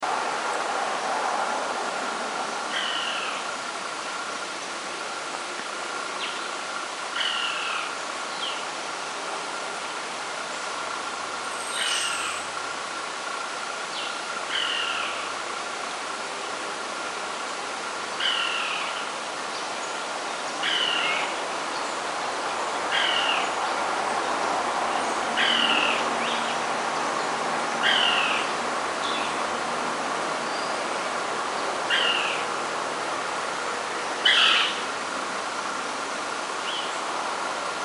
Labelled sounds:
Collared Trogon (Trogon collaris)
- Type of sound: call
- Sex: male
- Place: Santuario Bosque de Niebla, Mexico
- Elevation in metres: 1400
- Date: 2017-04-28 10:30
- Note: Macho haciendo un llamado y la hembra lo observaba